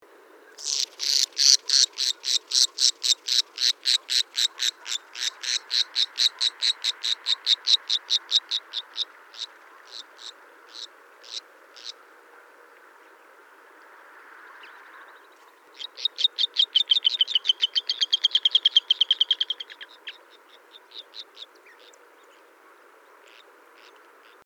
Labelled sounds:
White-bellied Cinclodes (Cinclodes palliatus)
- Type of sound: song
- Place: Milloc Bog, Junin, Peru
- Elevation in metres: 4750
- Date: 2009-11-28 07:30
- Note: both the song strophes in this cut in flight